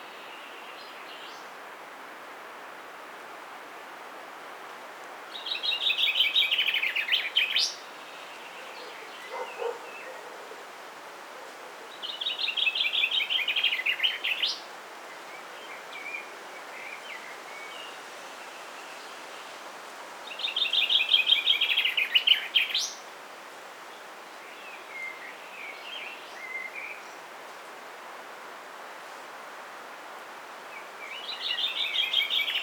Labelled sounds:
Common Chaffinch (Fringilla coelebs)
- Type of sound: song